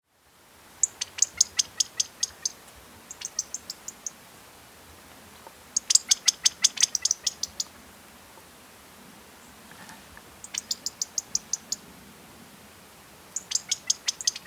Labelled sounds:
California Quail (Callipepla californica)
- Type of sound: call
- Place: Antioch, Contra Costa County, California, United States
- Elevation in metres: 140
- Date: 2021-09-24 12:30
- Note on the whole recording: Adult male and female together, partially hidden by dense shrubs. High pass filter used